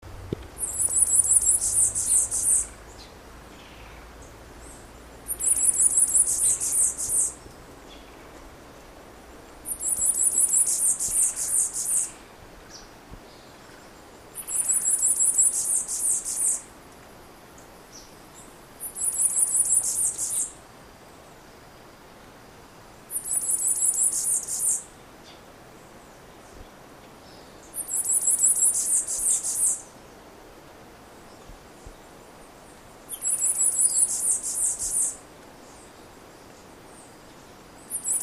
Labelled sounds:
Bananaquit (Coereba flaveola)
- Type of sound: song
- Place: Reserva Natural río Ñambí, Vereda el Barro, Altaquer, Barbacoas, Nariño., Colombia
- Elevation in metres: 1400
- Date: 2016-08-19 09:30